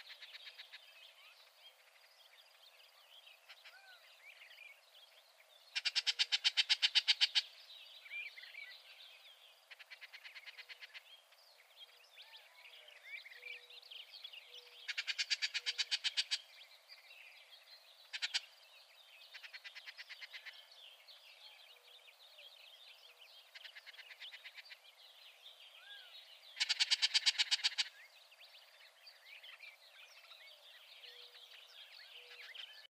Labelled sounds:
Bullock's Oriole (Icterus bullockii)